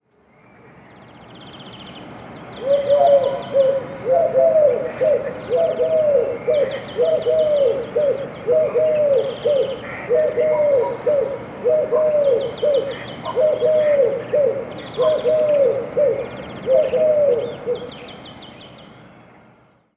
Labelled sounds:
Eurasian Collared Dove (Streptopelia decaocto)
- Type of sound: song
- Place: Avesa, Verona, Veneto, Italy
- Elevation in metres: 100
- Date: 2019-03-24 06:00